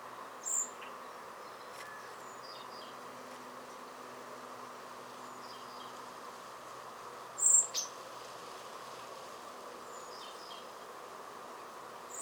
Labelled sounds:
Common Blackbird (Turdus merula)
- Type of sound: call